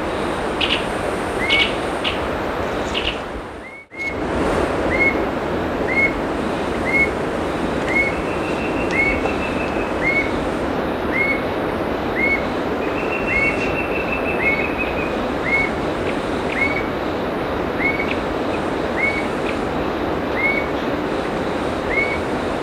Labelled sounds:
Coppery-chested Jacamar (Galbula pastazae)